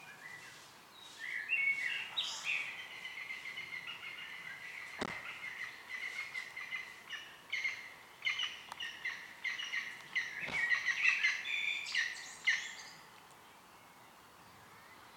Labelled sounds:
European Green Woodpecker (Picus viridis)
- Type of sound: flight call
- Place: Gaaden, Mödling District, Lower Austria, Austria
- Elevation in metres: 360
- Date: 2022-05-05 19:00